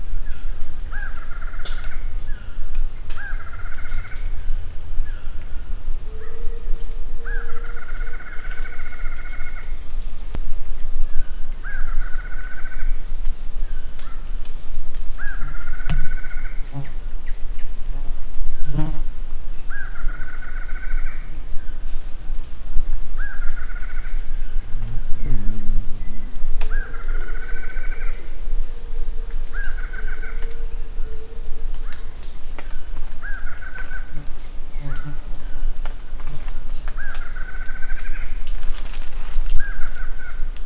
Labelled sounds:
Black-crowned Antshrike (Thamnophilus atrinucha)
- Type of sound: song
- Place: NW of Yaviza, Darién Province, Panama
- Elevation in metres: 20
- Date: 2019-02-13 10:19